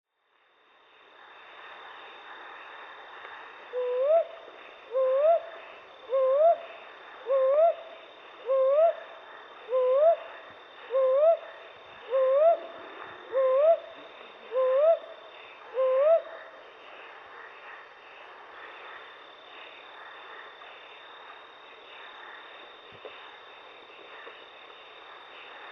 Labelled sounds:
Brown Hawk-Owl (Ninox scutulata)
- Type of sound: song
- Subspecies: burmanica
- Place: Ban Krang, Kaengkrachan NP, Thailand
- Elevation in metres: 320
- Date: 2016-02-16 20:30